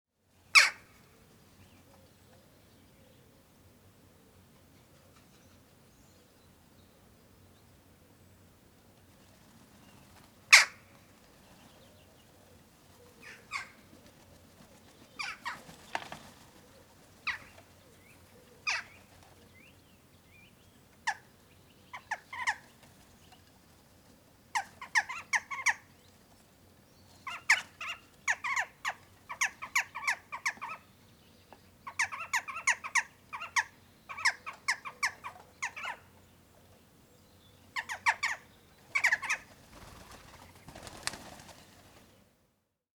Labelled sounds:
Western Jackdaw (Coloeus monedula)
- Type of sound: call
- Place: Cordes-sur-Ciel, Tarn, Occitanie, France
- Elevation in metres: 280
- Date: 2023-02-26 07:00
- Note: High-pass filtered. ls5 + internal mics